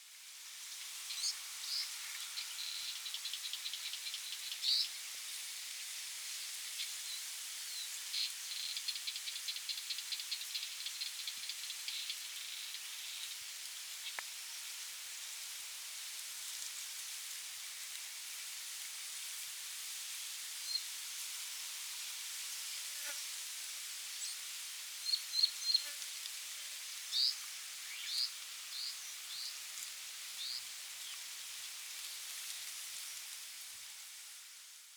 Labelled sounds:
River Prinia (Prinia fluviatilis)
- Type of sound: call, song
- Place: Bango, Saint-Louis, Senegal
- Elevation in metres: 0
- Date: 2014-05-11 11:30
- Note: Presumed pair, calling and singing at 0:24, then moving away in the reedbed; frogs in background at start of recording